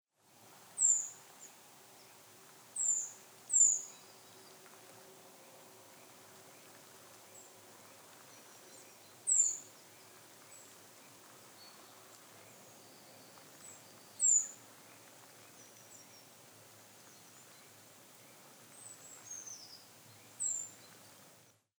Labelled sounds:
Eurasian Treecreeper (Certhia familiaris)
- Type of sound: call
- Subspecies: familiaris
- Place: Fiby Urskog, Uppland, Sweden
- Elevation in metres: 50
- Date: 2012-03-06 06:45